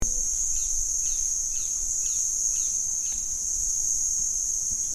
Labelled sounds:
Ochre-bellied Flycatcher (Mionectes oleagineus)
- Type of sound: song
- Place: Santa Fé de Antioquia, Antioquia, Colombia
- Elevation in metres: 650
- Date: 2017-06-23 13:00
- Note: One male vocally active foraging with a female at forest interior of evergeen forest on understory. Recording distance was 15 meters. Different individual from XC433570